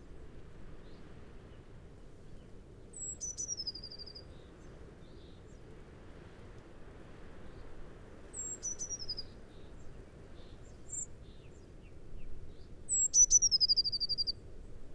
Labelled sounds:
Eurasian Blue Tit (Cyanistes caeruleus)
- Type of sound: call